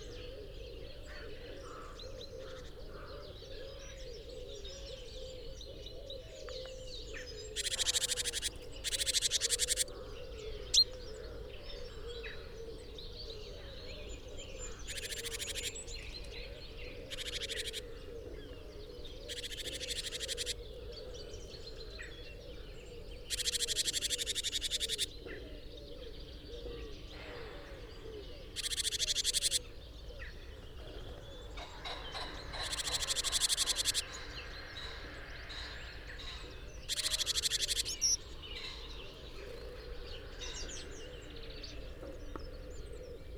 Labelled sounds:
Great Tit (Parus major)
- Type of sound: call